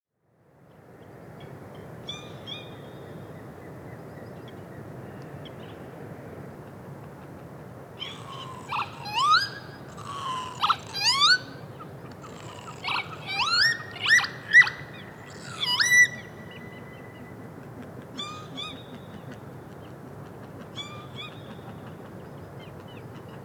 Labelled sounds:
Northern Lapwing (Vanellus vanellus)
- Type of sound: call, song
- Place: Storsjödeltat, Ljungdalen Jämtland, Sweden
- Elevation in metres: 550
- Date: 2022-06-02 00:30